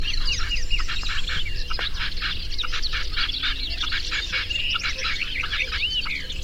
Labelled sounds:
Red-legged Partridge (Alectoris rufa)
- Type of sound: song
- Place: Trévillach, Pyrénées-Orientales, Occitanie, France
- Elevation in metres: 600
- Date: 2017-05-28 06:00